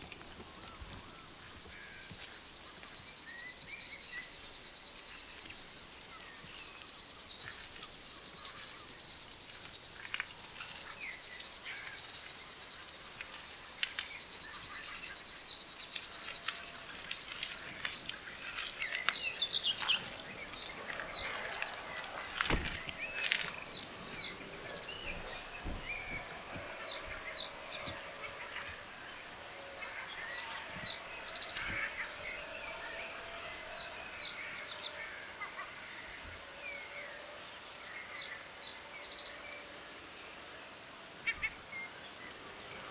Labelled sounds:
River Warbler (Locustella fluviatilis)
- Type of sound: song